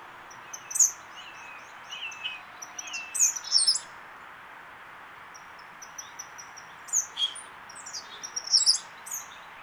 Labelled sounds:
Eastern Kingbird (Tyrannus tyrannus)
- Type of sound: duet, song
- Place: Crabtree Creek Trail access (near Raleigh), Wake County, North Carolina, United States
- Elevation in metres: 60
- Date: 2023-04-25 14:00